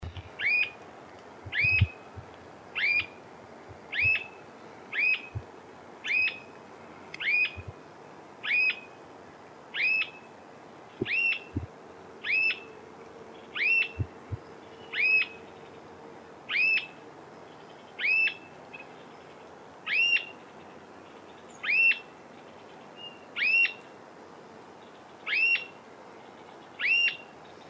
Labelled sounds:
Rufous-tailed Jacamar (Galbula ruficauda)
- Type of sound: song
- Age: adult
- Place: Córrego Bebedouro, Patrocínio, Minas Gerais state, Brazil
- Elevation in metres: 1000
- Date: 2021-06-03 11:30